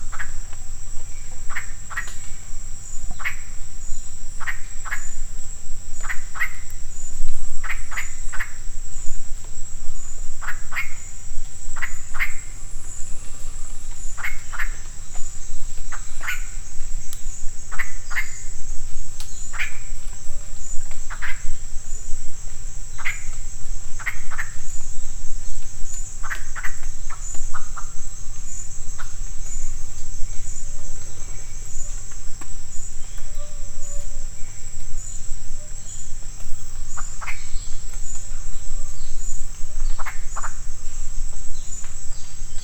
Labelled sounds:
Song Wren (Cyphorhinus phaeocephalus)
- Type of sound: call
- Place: Pipeline Road, Soberania National Park, Panama
- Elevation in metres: 70
- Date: 2018-10-17 07:27